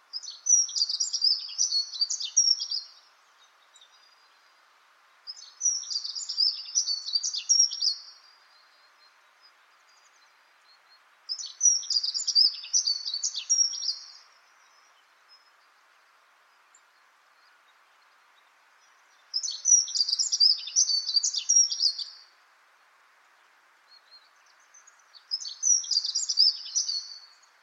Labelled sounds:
Dunnock (Prunella modularis)
- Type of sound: song